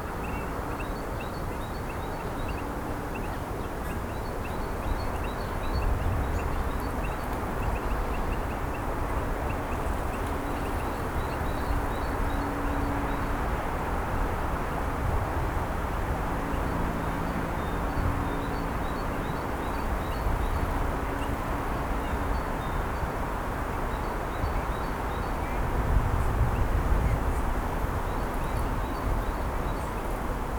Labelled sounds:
Eurasian Bullfinch (Pyrrhula pyrrhula)